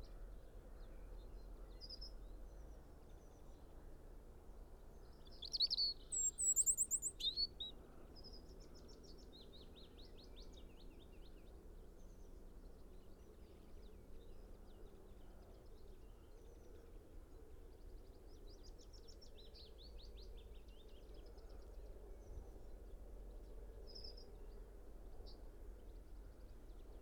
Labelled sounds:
European Robin (Erithacus rubecula)
- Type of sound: song